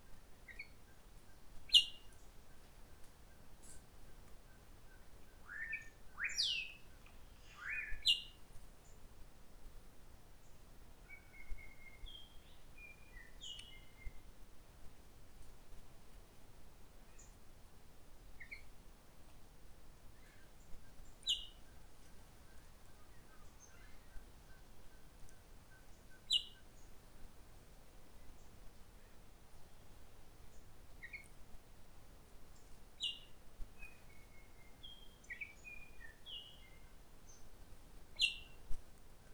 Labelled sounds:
Altamira Oriole (Icterus gularis)
- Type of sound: call, song
- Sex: male
- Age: adult
- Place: Marcala, Departamento de La Paz, Honduras
- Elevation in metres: 1200
- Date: 2023-03-05 08:30